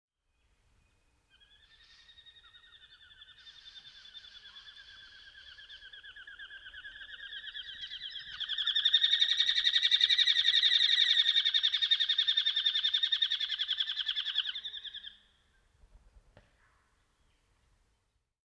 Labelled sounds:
White-plumed Honeyeater (Ptilotula penicillata)
- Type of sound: alarm call
- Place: The Pilliga, New South Wales, Australia
- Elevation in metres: 320
- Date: 2020-06-28 17:00